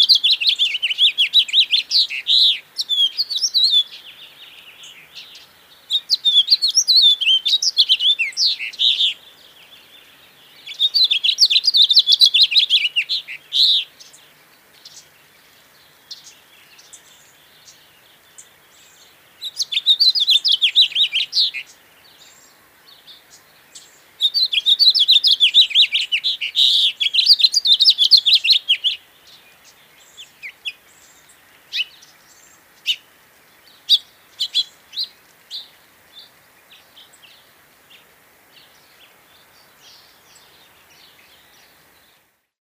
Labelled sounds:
House Finch (Haemorhous mexicanus)